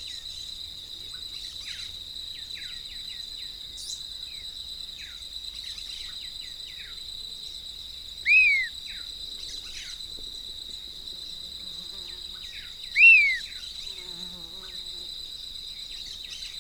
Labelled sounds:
Large Elaenia (Elaenia spectabilis)
- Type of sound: call